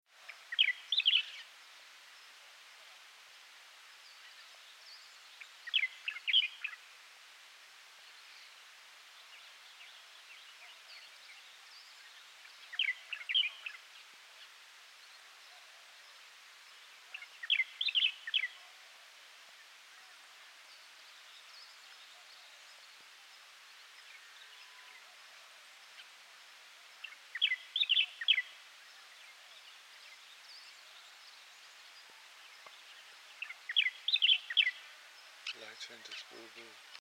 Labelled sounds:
Light-vented Bulbul (Pycnonotus sinensis)
- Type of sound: song
- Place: Liuyu, near Houma, Shanxi Province, China
- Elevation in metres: 400
- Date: 2006-05-22 10:00